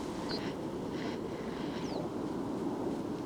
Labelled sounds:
Common Reed Bunting (Emberiza schoeniclus)
- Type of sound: flight call
- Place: Saint-Quentin-en-Tourmont, Somme, Picardy, France
- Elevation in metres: 10
- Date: 2018-12-27 09:00